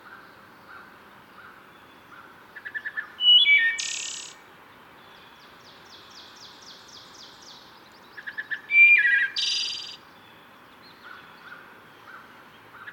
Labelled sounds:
Wood Thrush (Hylocichla mustelina)
- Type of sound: song
- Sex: male
- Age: adult
- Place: Cow Path Lane, Hollis, Hillsborough County, New Hampshire, United States
- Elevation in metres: 90
- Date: 2021-05-07 05:45